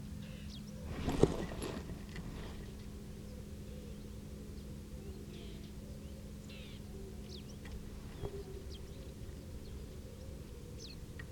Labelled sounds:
Tawny Pipit (Anthus campestris)
- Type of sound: flight call
- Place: Arrondissement de Poitiers (near Beaumont Saint-Cyr), Vienne, Nouvelle-Aquitaine, France
- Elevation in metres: 130
- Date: 2016-08-27 08:00
- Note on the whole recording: Active migrant bird